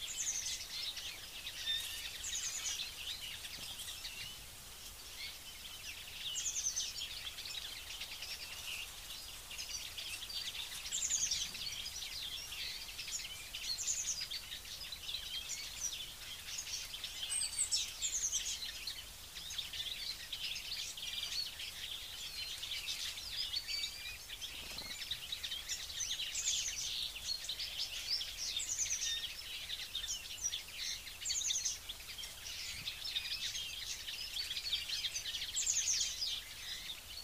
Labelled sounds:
Common Linnet (Linaria cannabina)